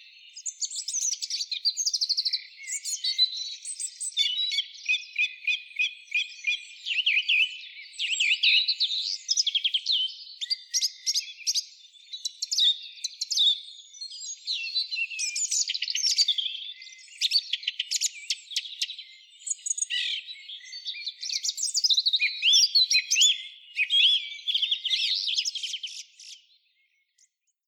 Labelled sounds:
Song Thrush (Turdus philomelos)
- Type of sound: song